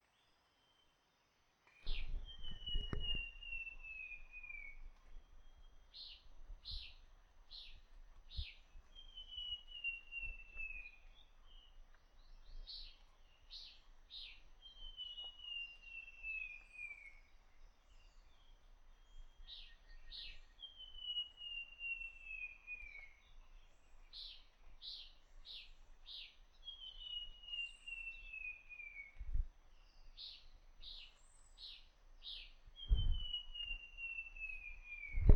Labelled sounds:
Moustached Babbler (Malacopteron magnirostre)
- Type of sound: call, song
- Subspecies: cinereocapilla
- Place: SAFE project, Sabah, Borneo, Malaysia
- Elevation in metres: 300
- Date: 2014-06-03 06:30